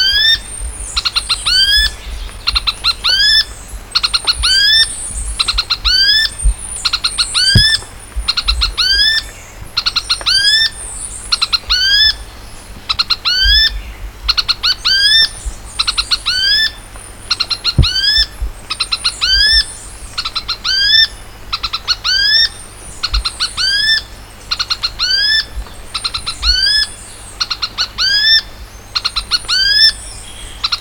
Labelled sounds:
Rufous Spinetail (Synallaxis unirufa)
- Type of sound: call